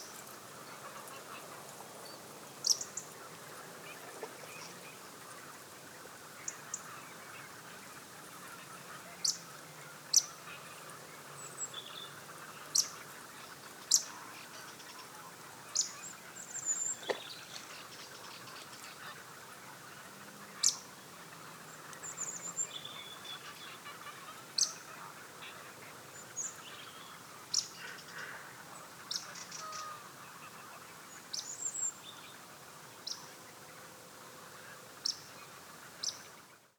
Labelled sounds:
Pied Kingfisher (Ceryle rudis)
- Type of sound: call